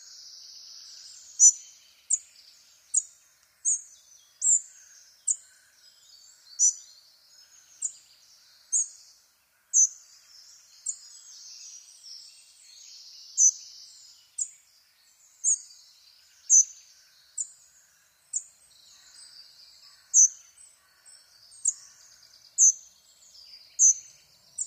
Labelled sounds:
Spotted Flycatcher (Muscicapa striata)
- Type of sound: song